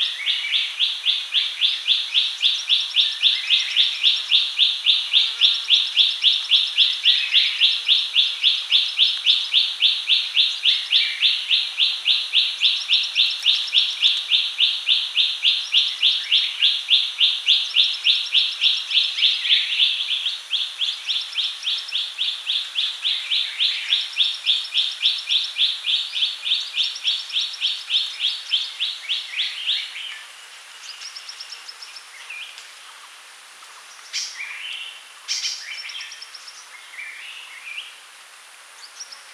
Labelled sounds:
Little Spiderhunter (Arachnothera longirostra)
- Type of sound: song